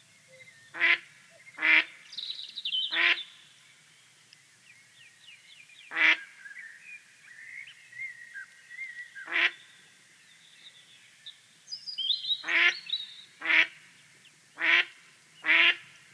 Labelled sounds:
Mallard (Anas platyrhynchos)
- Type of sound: call